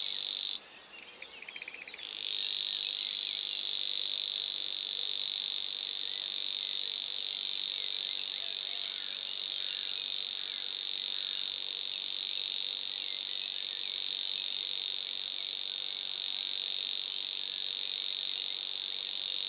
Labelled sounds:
Savi's Warbler (Locustella luscinioides)